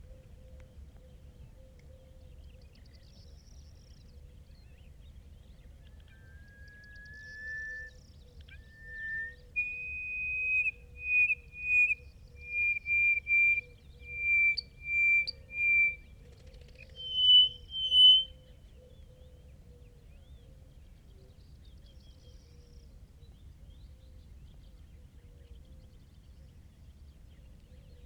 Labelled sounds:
Greater Hoopoe-Lark (Alaemon alaudipes)
- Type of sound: song
- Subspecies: alaudipes
- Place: Province de Guelmim, Guelmim-Oued Noun, Morocco
- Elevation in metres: 260
- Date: 2019-02-20 09:19